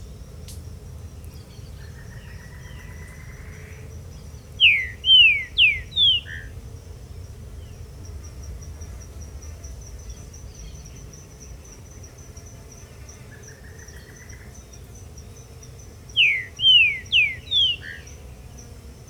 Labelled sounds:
Green-winged Saltator (Saltator similis)
- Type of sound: song